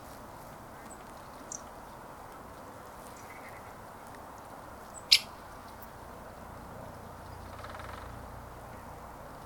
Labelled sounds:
Great Spotted Woodpecker (Dendrocopos major)
- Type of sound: call, drumming
- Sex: male
- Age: adult
- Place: Amsterdam, Amsterdam, Noord-Holland, Netherlands
- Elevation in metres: 0
- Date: 2024-03-07 13:30